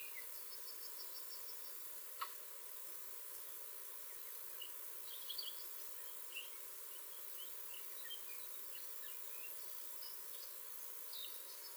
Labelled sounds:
Eurasian Blackcap (Sylvia atricapilla)
- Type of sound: song